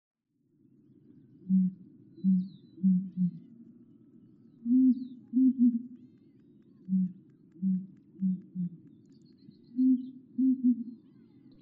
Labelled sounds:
Southern Ground Hornbill (Bucorvus leadbeateri)
- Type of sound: song
- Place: Creighton area, Kwazulu-Natal, South Africa
- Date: 2014-10-29 07:00